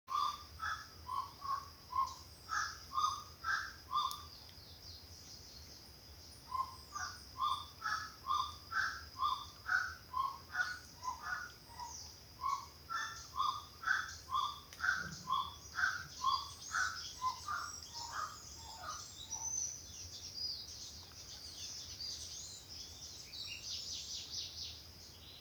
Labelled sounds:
Grey-cowled Wood Rail (Aramides cajaneus)
- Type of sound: song
- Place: Finca El Placer, El Rosario, Caldas, Colombia
- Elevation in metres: 1300
- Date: 2023-01-02 08:30